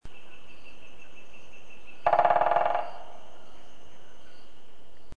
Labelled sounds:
Lineated Woodpecker (Dryocopus lineatus)
- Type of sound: drumming
- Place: Sendero Jakupeti, RN Bosque Mbaracayú, Canindeyú, Paraguay
- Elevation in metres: 190
- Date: 1995-09-11 08:40
- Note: female, c.20 m high, tall forest